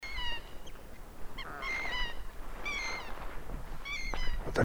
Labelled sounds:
Andean Flamingo (Phoenicoparrus andinus)
- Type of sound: call
- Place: A 4 km al SW de Abra Pampa, Jujuy, Argentina
- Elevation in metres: 3500
- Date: 2012-02-13 13:00